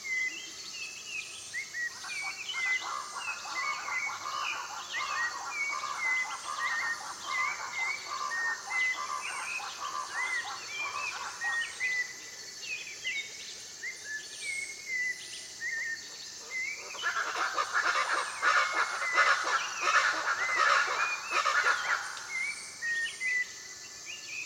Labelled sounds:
Little Chachalaca (Ortalis motmot)
- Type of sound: song
- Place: Saul, Arrondissement of St.-Laurent-du-Maroni, French Guiana
- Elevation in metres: 120
- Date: 2022-11-18 06:30
- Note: Display calls of two groups. This species call by the local "Parakwa" is the alarm clock of the Amazonian forest. +12dB